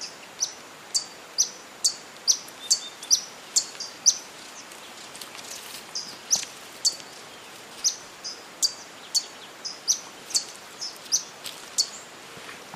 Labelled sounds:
White-vented Violetear (Colibri serrirostris)
- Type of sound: song